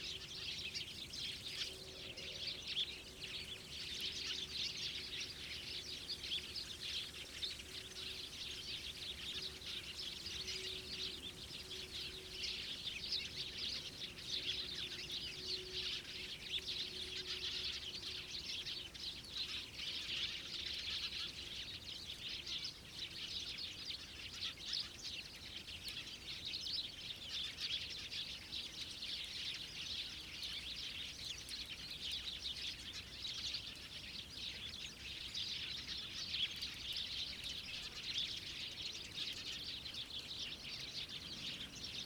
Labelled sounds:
Eurasian Tree Sparrow (Passer montanus)
- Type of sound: call